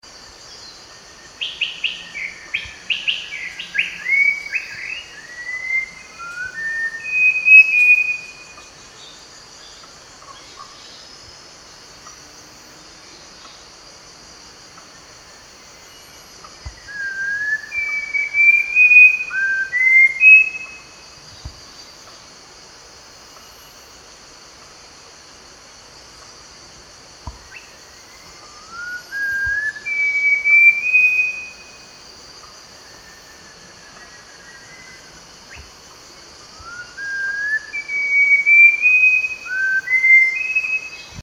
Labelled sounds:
Rufous-crowned Babbler (Malacopteron magnum)
- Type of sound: song
- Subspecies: magnum
- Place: Bohorok, Kabupaten Langkat, Sumatera Utara, Indonesia
- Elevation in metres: 240
- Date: 2018-02-02 09:00
- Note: Heard at Bukit Lawang forest trail